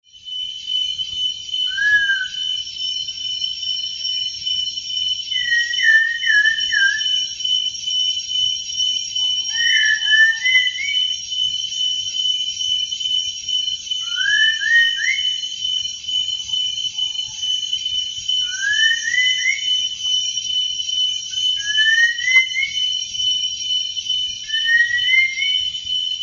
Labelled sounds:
Rufous-tailed Shama (Copsychus pyrropygus)
- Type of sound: song
- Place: Sungai Gi, Berau District, East Kalimantan, Indonesia
- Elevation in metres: 150
- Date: 2007-05-20 9:00